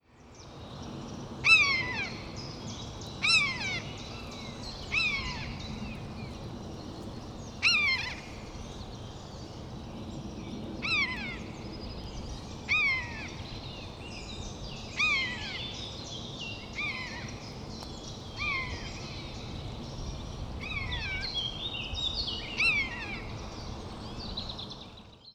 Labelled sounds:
Common Buzzard (Buteo buteo)
- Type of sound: call
- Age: adult
- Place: Gmina Stromiec, Powiat białobrzeski, mazowieckie, Poland
- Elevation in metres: 110
- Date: 2020-05-01 09:30
- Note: Alder forest. Bird circling by the nest site